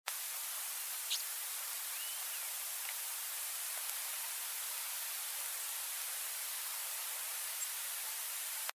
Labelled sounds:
Andean Negrito (Lessonia oreas)
- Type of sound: song
- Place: Vicco, Pasco Province, Pasco, Peru
- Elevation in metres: 4100
- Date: 2004-08-19 08:00
- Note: One vocalization that may be part of dawn song (also gave a "zweep a'cheer-cheer" before I started recording) from a male bird on open flats near marsh